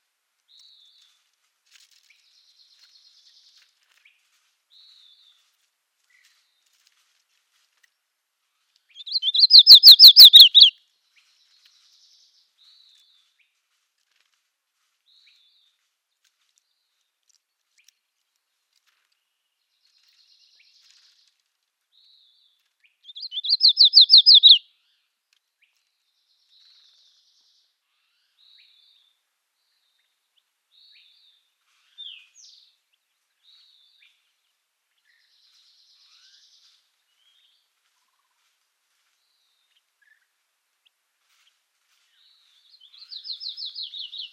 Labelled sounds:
Painted Whitestart (Myioborus pictus)
- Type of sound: song